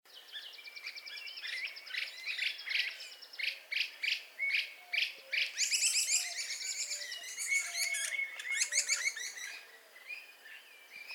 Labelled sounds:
Nutting's Flycatcher (Myiarchus nuttingi)
- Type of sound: call
- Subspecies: inquietus
- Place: Road to Santa Rosa at km 243 on Hwy 16, Sonora, Mexico
- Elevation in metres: 800
- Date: 2006-07-12 07:00
- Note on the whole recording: at least six individual birds, in a couple of groups that came together in a big squabble